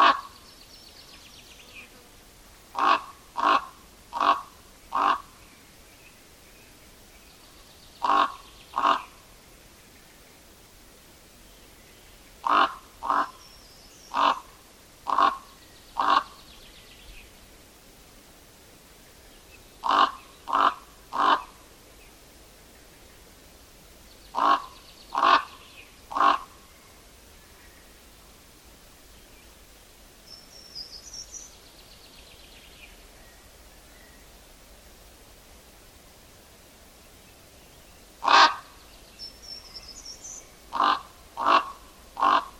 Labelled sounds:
Northern Raven (Corvus corax)
- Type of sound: call